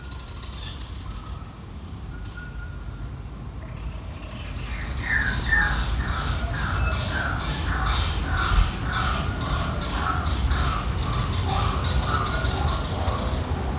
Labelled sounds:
White-breasted Waterhen (Amaurornis phoenicurus)
- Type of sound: call
- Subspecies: phoenicurus
- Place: Stapok area of Batu Kawa, Bahagian Kuching, Sarawak, Malaysia
- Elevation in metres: 20
- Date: 2018-11-18 07:11